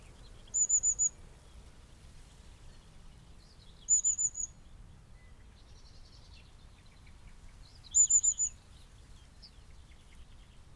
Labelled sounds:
Common Whitethroat (Curruca communis)
- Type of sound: song
- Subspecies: communis
- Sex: male
- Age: adult
- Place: Ryedale District (near Helperthorpe), North Yorkshire, England, United Kingdom
- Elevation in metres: 80
- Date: 2022-06-12 06:21
- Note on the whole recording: Whitethroat song ... dpa 4060s clipped to bag to Zoom H5 ... unattended time edited extended recording ... background noise ... bird visits various song posts before returning ... flight song occasionally ... whitethroat returns 00.35 ... after long-tailed tits